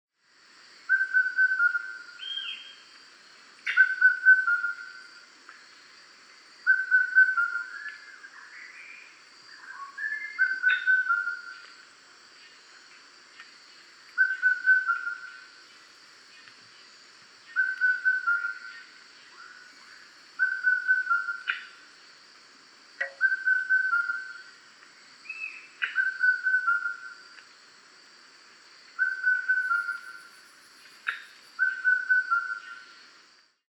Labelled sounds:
Indian Cuckoo (Cuculus micropterus)